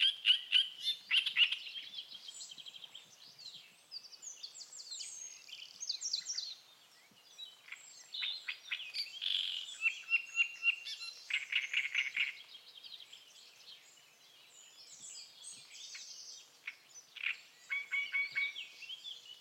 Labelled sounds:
Great Reed Warbler (Acrocephalus arundinaceus)
- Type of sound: song